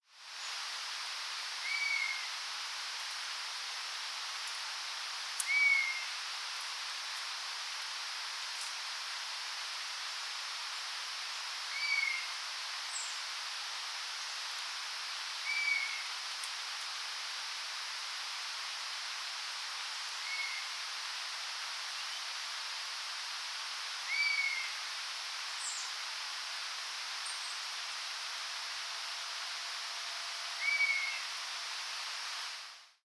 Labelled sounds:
European Honey Buzzard (Pernis apivorus)
- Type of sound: call
- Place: Offenbach (near Langen), Darmstadt, Hessen, Germany
- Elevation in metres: 120
- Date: 2022-08-20 14:00